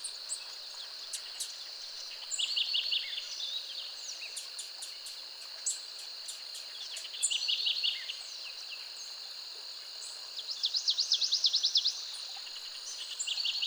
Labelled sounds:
Hooded Yellowthroat (Geothlypis nelsoni)
- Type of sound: song